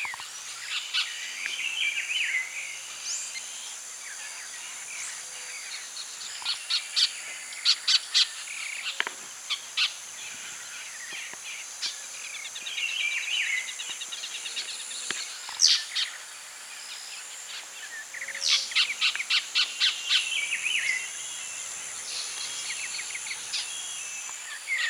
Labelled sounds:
Brown-throated Parakeet (Eupsittula pertinax)
- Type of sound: call
- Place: Finca La Bretaña, Vereda Guaracuara, San Luis de Palenque, Casanare, Colombia
- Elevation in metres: 190
- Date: 2012-07-06 11:12
- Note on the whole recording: Perchado, Bosque de galeria..Reference:OHMJPLAA2635